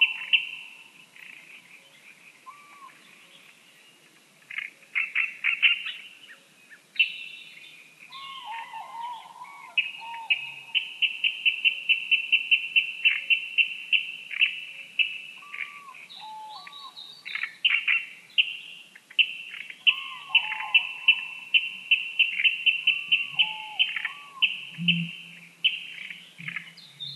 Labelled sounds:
Water Rail (Rallus aquaticus)
- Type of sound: song